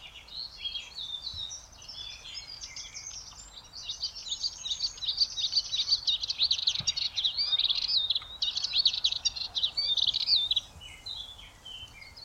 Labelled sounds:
Melodious Warbler (Hippolais polyglotta)
- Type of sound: song